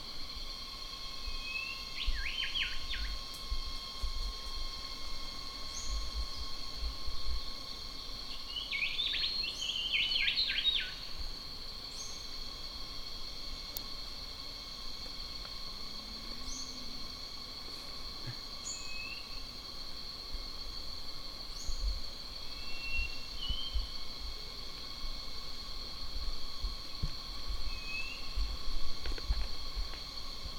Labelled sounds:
Yellow-throated Whistler (Pachycephala macrorhyncha)
- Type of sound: song
- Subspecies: macrorhyncha
- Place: Masohi-Wahi Hwy., descent towards Wahai, Indonesia
- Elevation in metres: 850
- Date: 2013-02-14 08:00